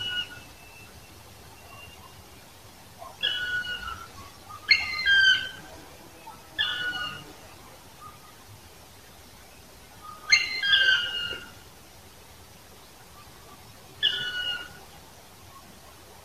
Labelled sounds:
Black Woodpecker (Dryocopus martius)